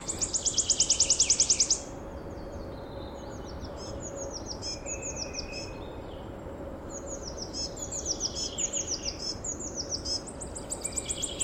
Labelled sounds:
Wood Warbler (Phylloscopus sibilatrix)
- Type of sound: song
- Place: Berlin, Berlin, Germany
- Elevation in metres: 70
- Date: 2010-04-27 00:00